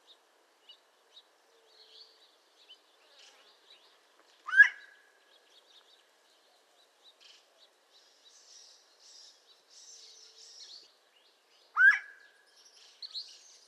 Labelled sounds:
Elegant Quail (Callipepla douglasii)
- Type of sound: song